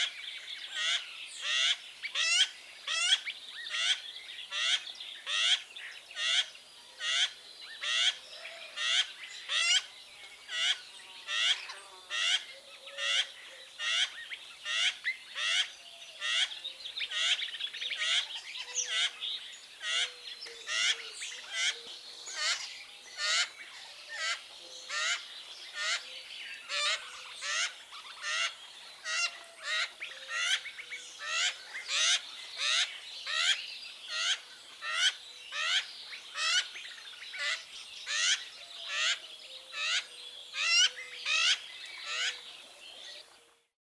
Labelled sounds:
Yellow-billed Magpie (Pica nuttalli)
- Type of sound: call